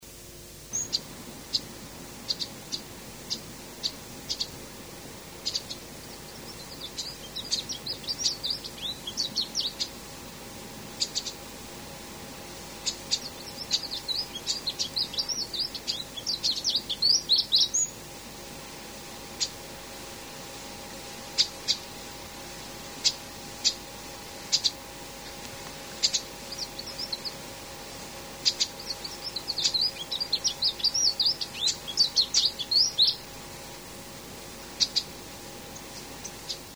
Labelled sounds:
Citrine Warbler (Myiothlypis luteoviridis)
- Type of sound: song
- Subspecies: striaticeps
- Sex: female, male
- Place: Huánuco: Carpish Tunnel, Peru
- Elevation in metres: 2760
- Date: 1983-08-05